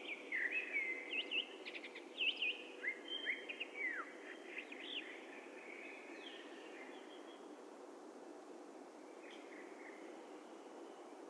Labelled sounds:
Chinese Blackbird (Turdus mandarinus)
- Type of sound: dawn song